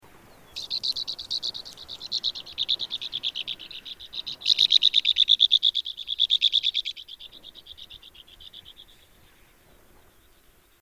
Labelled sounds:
Short-billed Miner (Geositta antarctica)
- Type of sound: song
- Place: Cerro Negro, Tierra del Fuego, XII Region, Chile
- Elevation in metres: 40
- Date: 2011-10-26 13:00